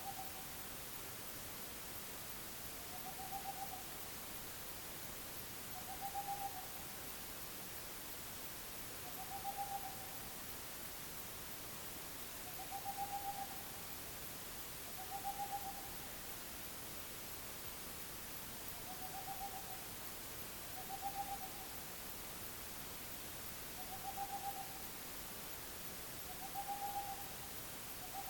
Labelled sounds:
Boreal Owl (Aegolius funereus)